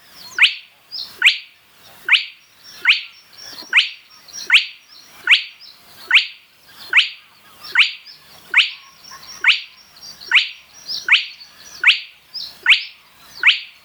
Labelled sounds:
Spotted Crake (Porzana porzana)
- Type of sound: song